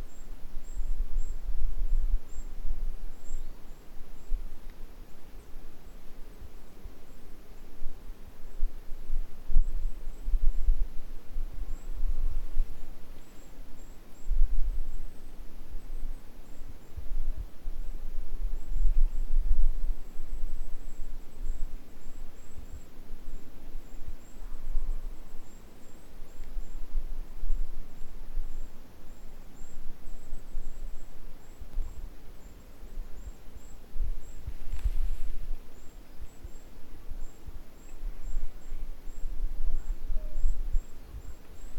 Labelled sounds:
Goldcrest (Regulus regulus)
- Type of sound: call